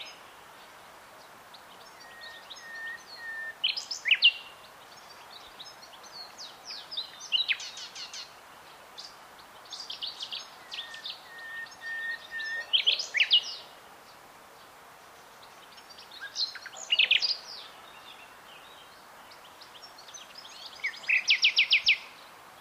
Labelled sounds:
Common Nightingale (Luscinia megarhynchos)
- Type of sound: song